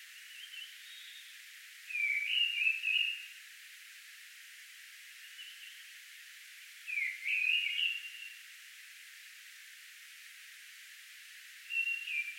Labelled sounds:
Mistle Thrush (Turdus viscivorus)
- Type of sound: song